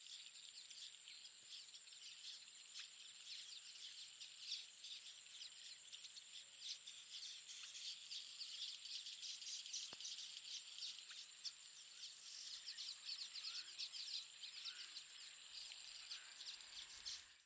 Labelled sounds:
Anambra Waxbill (Estrilda poliopareia)
- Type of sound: call
- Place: Plaine du Sô, Abomey-Calavi, Benin
- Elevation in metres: 0
- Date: 2015-10-31 08:45
- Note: A flock of 15-20 birds calling while feeding in damp grassland on edge of a field, different from XC288075. This species, previously thought to be endemic to Nigeria, was discovered here in 2010